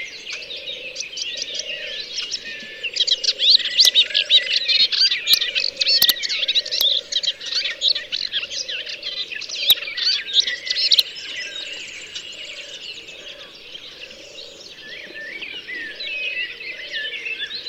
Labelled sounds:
Melodious Warbler (Hippolais polyglotta)
- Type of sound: song